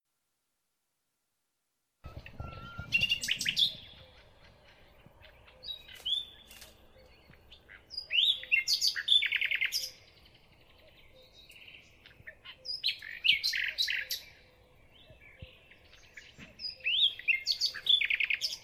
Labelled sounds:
Common Nightingale (Luscinia megarhynchos)
- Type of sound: song
- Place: Gmina Koniecpol (near Wąsosz), częstochowski, Śląskie, Poland
- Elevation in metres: 240
- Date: 2020-06-03 21:30